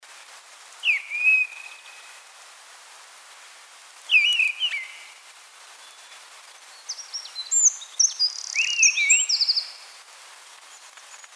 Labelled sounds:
Mistle Thrush (Turdus viscivorus)
- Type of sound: song
- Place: Castricum, Castricum, Noord-Holland, Netherlands
- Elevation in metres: 0
- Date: 2013-04-21 16:04